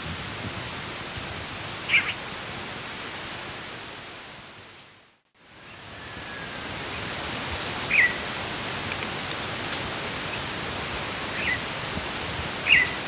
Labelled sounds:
White-edged Oriole (Icterus graceannae)
- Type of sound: song